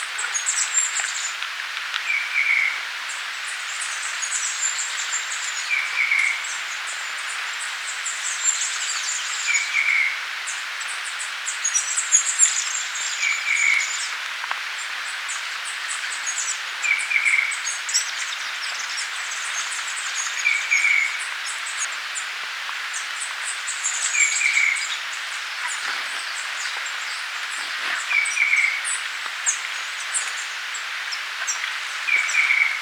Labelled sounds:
Equatorial Antpitta (Grallaria saturata)
- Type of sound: song
- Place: Reserva Yanacocha, Volcan Pichincha, Pichincha, Ecuador
- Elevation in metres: 3500
- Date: 2012-03-16 12:30
- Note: series of 9 advertising calls